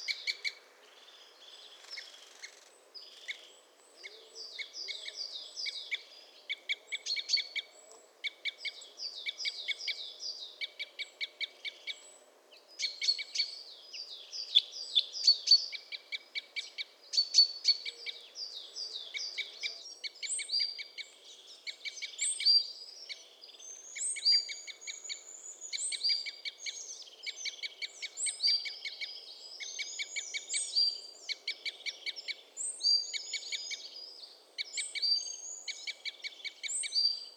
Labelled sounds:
Red Crossbill (Loxia curvirostra)